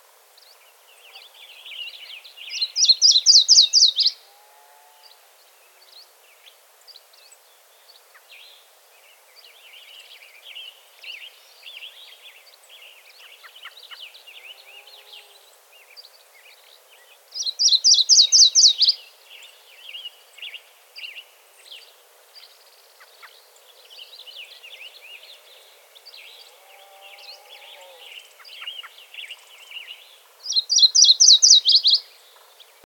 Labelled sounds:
Virginia's Warbler (Leiothlypis virginiae)
- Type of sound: song